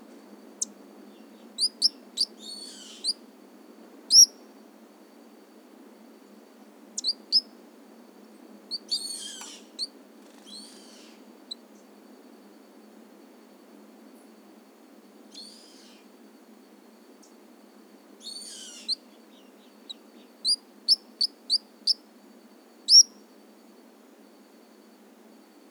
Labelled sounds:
Yellow-olive Flatbill (Tolmomyias sulphurescens)
- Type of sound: song
- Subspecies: ouricanensis
- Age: adult
- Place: Poções, State of Bahia, Brazil
- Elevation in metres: 900
- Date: 2023-07-02 9:40